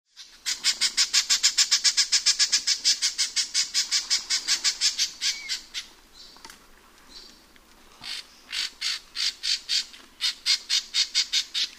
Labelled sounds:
White-eyed Vireo (Vireo griseus)
- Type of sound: call
- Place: PN Tikal, Petén, Guatemala
- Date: 2024-02-19 16:00